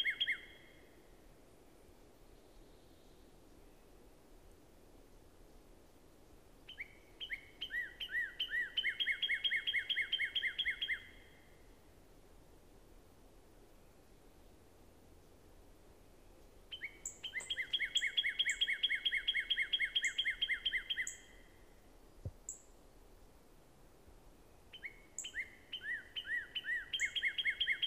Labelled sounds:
Northern Cardinal (Cardinalis cardinalis)